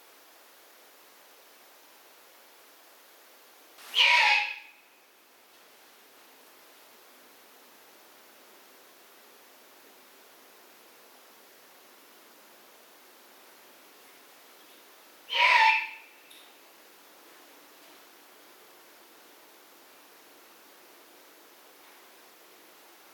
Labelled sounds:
Great Horned Owl (Bubo virginianus)
- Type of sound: begging call